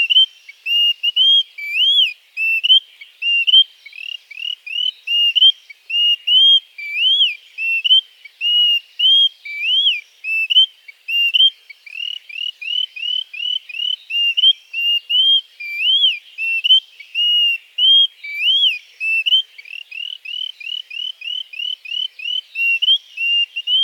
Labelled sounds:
Greater Pewee (Contopus pertinax)
- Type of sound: dawn song